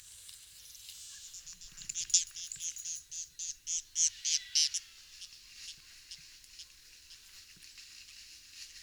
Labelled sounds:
Chestnut-collared Swift (Streptoprocne rutila)
- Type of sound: flight call
- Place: San Agustín Etla, Oaxaca, Mexico
- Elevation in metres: 1800
- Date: 2020-08-13 10:30
- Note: wildtronics mono amplified Tascam Dr05 Audacity normalized - 10db aufilter for noise in low frecuency fisrt Id as Cypseloides niger, and Francesca Albini, Ebird reviewer mention it should be chesnut-collared and I am agree